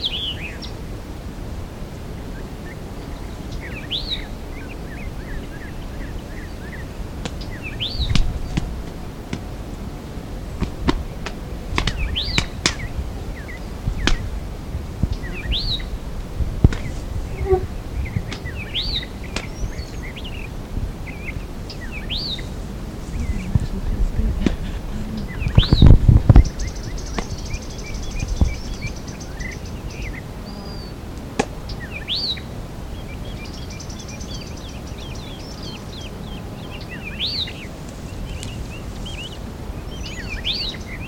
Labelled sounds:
White-eyed Vireo (Vireo griseus)
- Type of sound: song
- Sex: male
- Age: adult
- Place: Brownsville, Cameron County, Texas, United States
- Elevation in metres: 0
- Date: 1999-04-11 10:30
- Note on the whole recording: Recorded on field trip to location